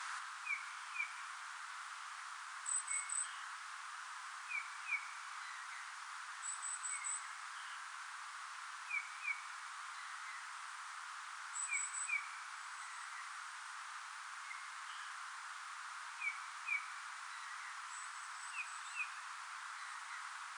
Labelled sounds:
Eurasian Bullfinch (Pyrrhula pyrrhula)
- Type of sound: call, song
- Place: Siebentischwald, Augsburg, Bavarian Swabia, Bavaria(katta 1), Germany
- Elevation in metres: 500
- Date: 2016-02-09 17:00
- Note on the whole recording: " call & (song)" -- in mixed forest -- sound was trapped